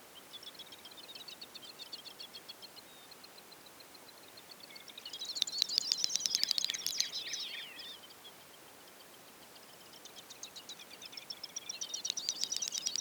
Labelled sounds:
Great Snipe (Gallinago media)
- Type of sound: song